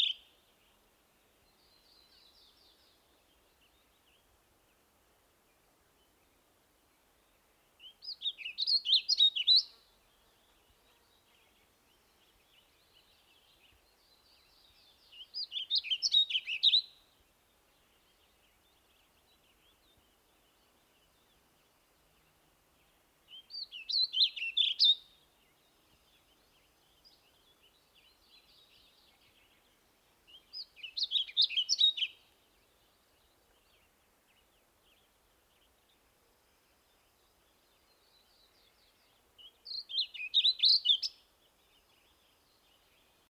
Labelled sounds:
Warbling Vireo (Vireo gilvus)
- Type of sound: song